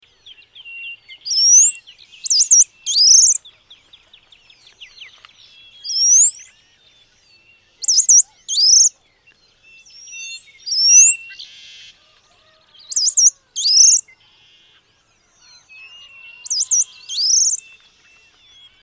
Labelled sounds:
Grey-winged Inca Finch (Incaspiza ortizi)
- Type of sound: song
- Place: Hacienda Limón, west of Balsas, Cajamarca, Peru
- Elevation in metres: 2100
- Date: 2012-10-29 07:00
- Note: natural vocalization from one of a pair, a different pair than in XC116068